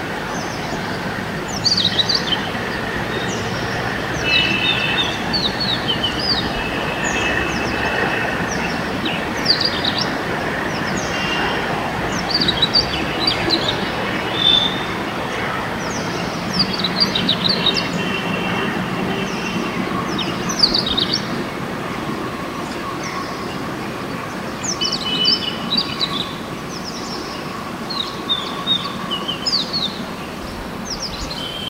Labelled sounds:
Brown Rock Chat (Oenanthe fusca)
- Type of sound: song